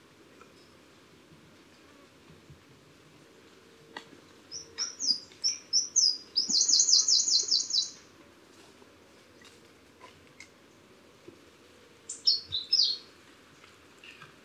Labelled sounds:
Claudia's Leaf Warbler (Phylloscopus claudiae)
- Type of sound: Song and calls
- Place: Sipahijala, Tripura, India
- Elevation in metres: 40
- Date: 2016-12-29 13:00